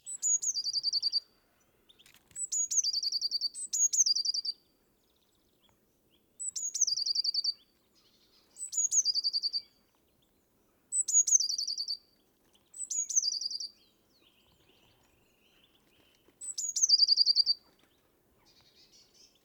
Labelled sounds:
Eurasian Blue Tit (Cyanistes caeruleus)
- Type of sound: song
- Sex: male
- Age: adult
- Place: Helgøya, Ringsaker, Hedmark, Norway
- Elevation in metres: 280
- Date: 2023-04-04 14:14